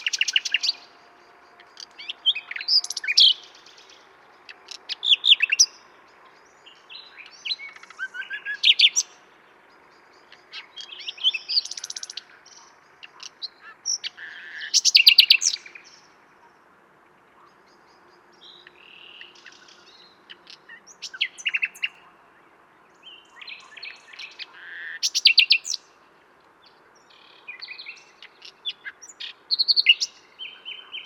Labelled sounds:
Common Nightingale (Luscinia megarhynchos)
- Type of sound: song